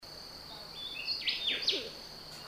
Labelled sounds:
Black-headed Whistler (Pachycephala monacha)
- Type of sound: song
- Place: Anji Valley nr Mt Hagen Enga province, Papua New Guinea
- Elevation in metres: 1900
- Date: 2009-07-29 11:00